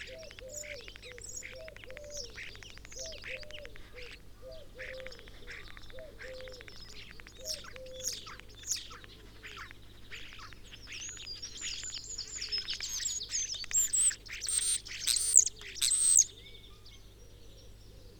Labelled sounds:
Common Starling (Sturnus vulgaris)
- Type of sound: call